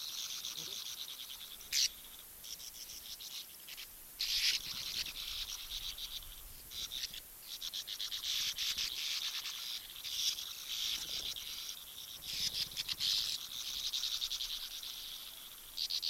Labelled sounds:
Sand Martin (Riparia riparia)